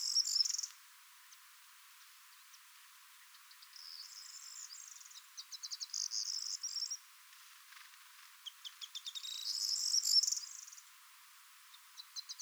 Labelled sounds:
Corn Bunting (Emberiza calandra)
- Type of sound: song